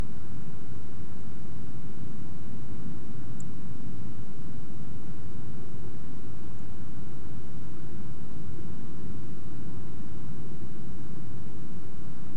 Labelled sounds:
Song Thrush (Turdus philomelos)
- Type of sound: nocturnal flight call
- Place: Tory Island, County Donegal, County Donegal, Ireland
- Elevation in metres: 10
- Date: 2021-10-15 03:00